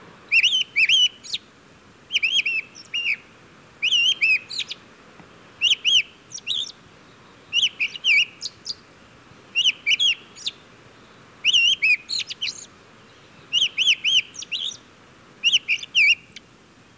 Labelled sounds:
Chiguanco Thrush (Turdus chiguanco)
- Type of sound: song